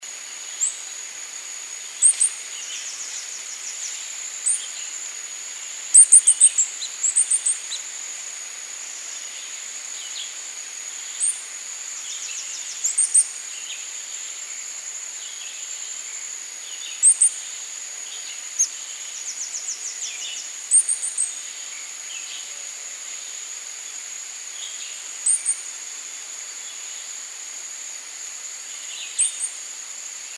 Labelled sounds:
Opal-rumped Tanager (Tangara velia)
- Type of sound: call
- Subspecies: cyanomelas
- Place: Estação Veracruz, Porto Seguro, BA, Brazil
- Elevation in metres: 80
- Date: 2007-09-25 08:21
- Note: Calls from a single bird perched on a treetop